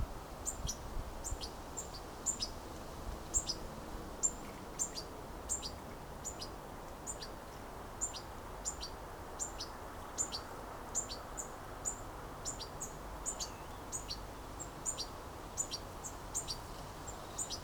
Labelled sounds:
European Goldfinch (Carduelis carduelis)